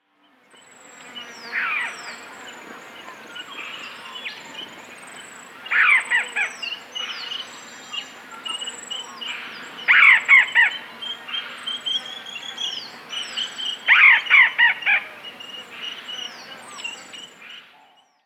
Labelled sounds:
Australian Owlet-nightjar (Aegotheles cristatus)
- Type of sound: song
- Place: Bowra Station, near Cunnamulla, Queensland, Australia
- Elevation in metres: 200
- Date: 2015-10-15 09:30